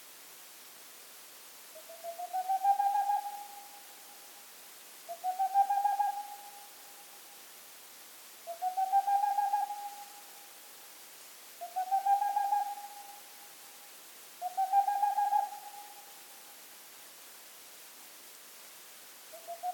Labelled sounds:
Boreal Owl (Aegolius funereus)
- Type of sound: song